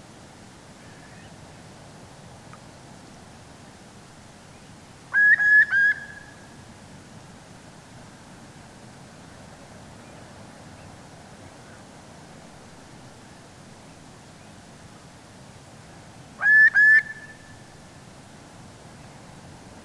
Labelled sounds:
Eurasian Curlew (Numenius arquata)
- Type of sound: nocturnal flight call